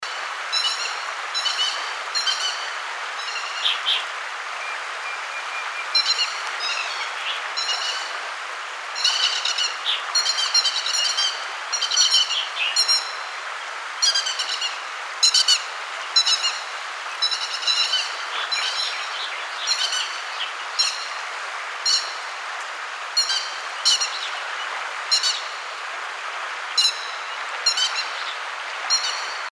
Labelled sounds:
Grey-headed Lapwing (Vanellus cinereus)
- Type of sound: flight call
- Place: Shangrao, Jiangxi, China
- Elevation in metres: 70
- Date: 2014-05-14 09:33